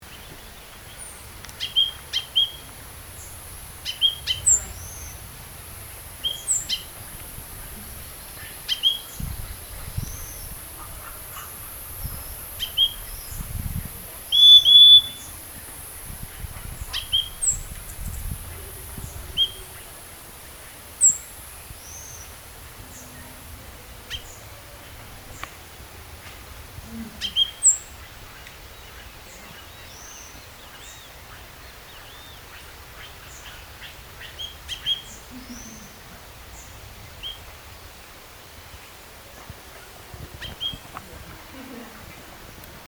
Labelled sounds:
Purple-throated Euphonia (Euphonia chlorotica)
- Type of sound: call
- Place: Reserva Ecológica de Guapi Açu (REGUA), RJ, Brazil
- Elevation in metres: 30
- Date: 2017-10-30 11:00